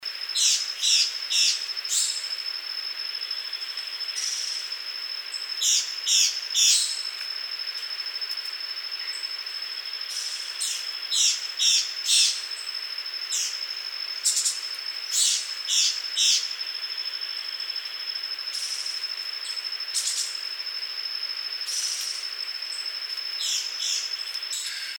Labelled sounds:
Star-throated Antwren (Rhopias gularis)
- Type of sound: call, two call types
- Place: Serra do Mar State Park. Corisco trail, Brazil
- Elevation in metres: 10
- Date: 2004-04-14 06:24